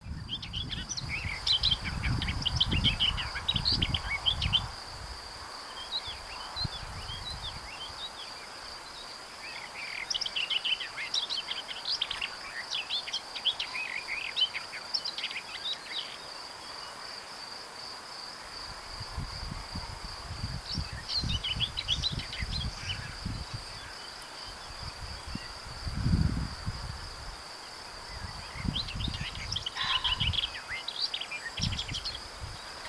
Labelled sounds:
Barred Warbler (Curruca nisoria)
- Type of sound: song
- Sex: male
- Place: Črna vas, Ljubljana, Slovenia
- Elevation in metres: 280
- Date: 2021-05-17 17:00